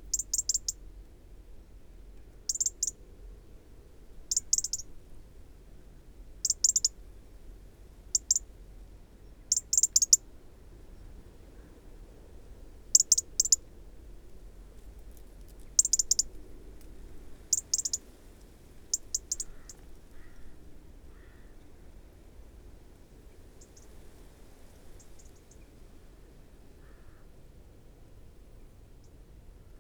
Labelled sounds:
European Robin (Erithacus rubecula)
- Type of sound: call